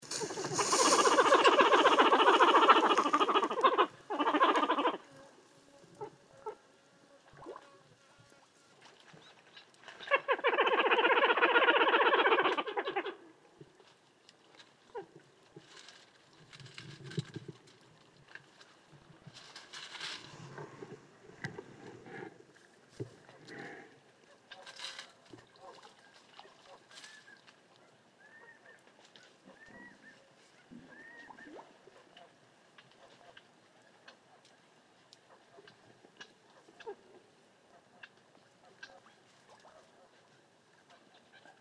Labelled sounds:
Pied-billed Grebe (Podilymbus podiceps)
- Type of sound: alarm call, call
- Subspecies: podiceps
- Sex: female, male
- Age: adult
- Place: San Bernardino National Wildlife Refuge, Cochise County, Arizona, United States
- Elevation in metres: 1100
- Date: 2020-01-04 12:05
- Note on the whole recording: interval altered at 0:08; at least three social units on the pond; most of it has been by an unseen pair, including the prior recording at 11:57, in the cattails; the vocalizations after 5:10 are by the second pair, in the cattails also, and the ones after 6:50 are by a third pair out on the pond; those after 7:00 (interval altered) are by the primary/first pair; no grebes from 0:15 to 2:50, after which sharp alarm calls until 5:00 from inside the reeds and sounds of a bird diving (obviously much going on in there!); much ugly rustling by a grackle flock in the cattails